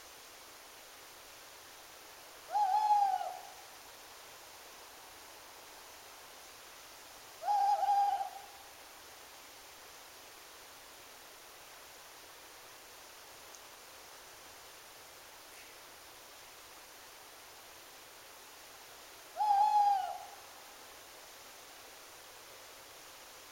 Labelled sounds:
Tawny Owl (Strix aluco)
- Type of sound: song